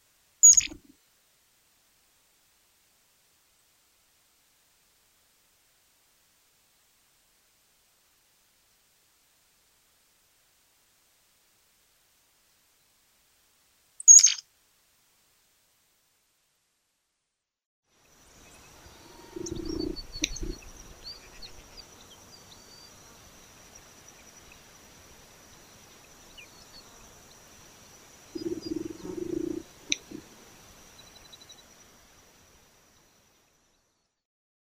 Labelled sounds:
Spectacled Tyrant (Hymenops perspicillatus)
- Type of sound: call